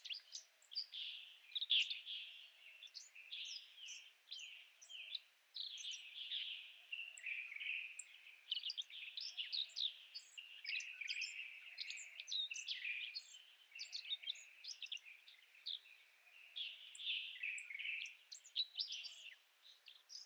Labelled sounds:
Black-faced Bunting (Emberiza spodocephala)
- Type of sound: subsong